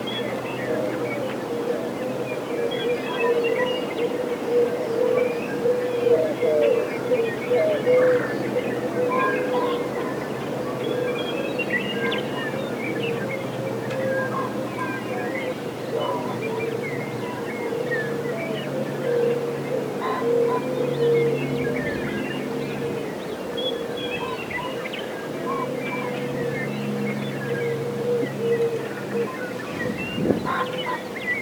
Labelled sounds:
Common Pheasant (Phasianus colchicus)
- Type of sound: song